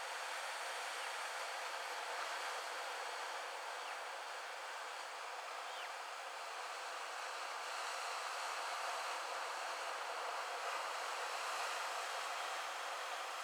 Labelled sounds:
Elliot's Storm Petrel (Oceanites gracilis)